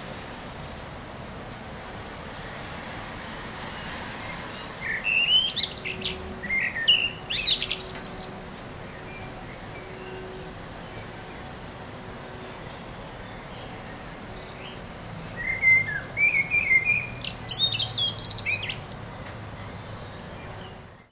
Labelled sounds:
Common Blackbird (Turdus merula)
- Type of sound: song